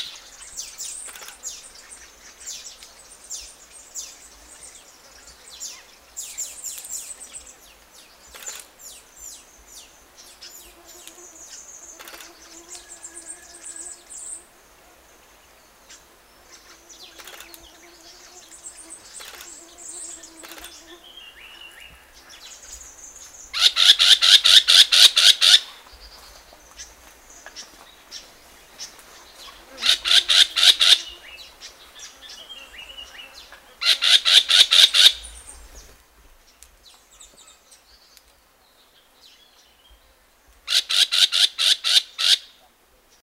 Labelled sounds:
Red-capped Coua (Coua ruficeps)
- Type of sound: alarm call